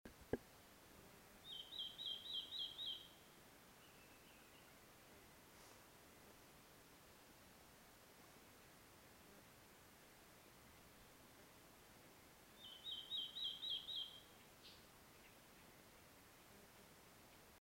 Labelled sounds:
Green Shrike-babbler (Pteruthius xanthochlorus)
- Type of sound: song
- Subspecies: pallidus
- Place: Hangzhou, Zhejiang, China
- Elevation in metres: 900
- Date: 2022-04-15 08:00